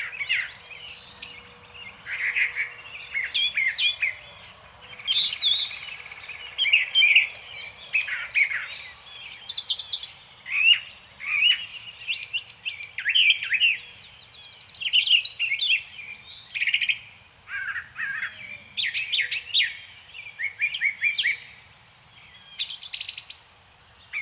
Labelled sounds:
Brown Thrasher (Toxostoma rufum)
- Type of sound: song